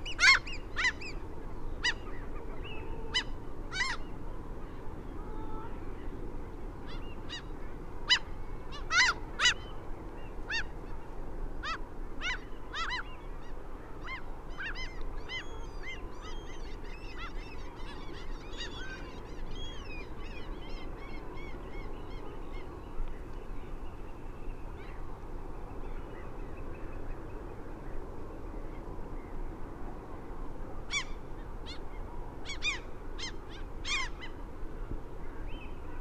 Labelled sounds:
Common Gull (Larus canus)